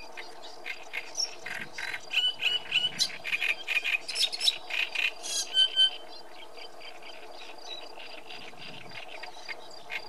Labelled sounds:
Great Reed Warbler (Acrocephalus arundinaceus)
- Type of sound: song